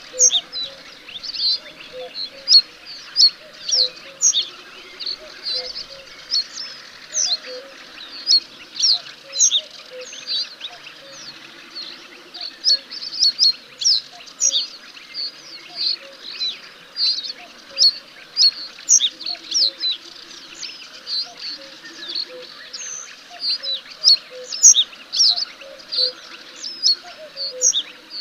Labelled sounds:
Common Reed Bunting (Emberiza schoeniclus)